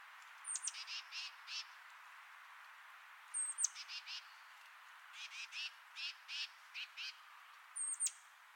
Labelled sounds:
Tufted Titmouse (Baeolophus bicolor)
- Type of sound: alarm call, call
- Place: Secaucus, Hudson County, New Jersey, United States
- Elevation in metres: 0
- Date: 2017-01-21 14:00